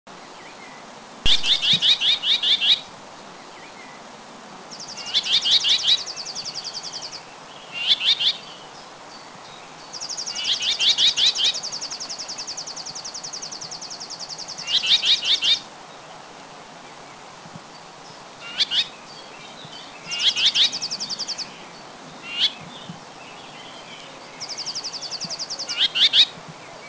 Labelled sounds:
Common Whitethroat (Sylvia communis)
- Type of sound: alarm call
- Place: Viersel, Antwerp, Flanders, Belgium
- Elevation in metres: 10
- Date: 2010-05-15 08:00